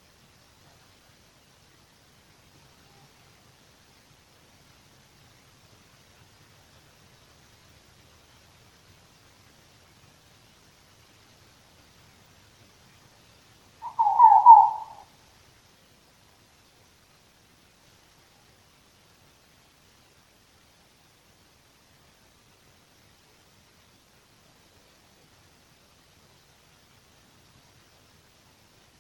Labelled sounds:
Tawny Owl (Strix aluco)
- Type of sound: call